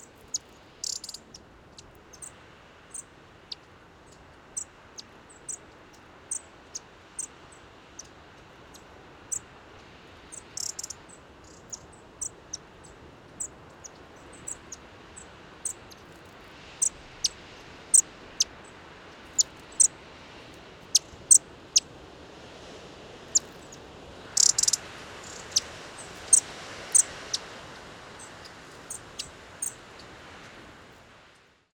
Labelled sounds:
Black-throated Bushtit (Aegithalos concinnus)
- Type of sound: call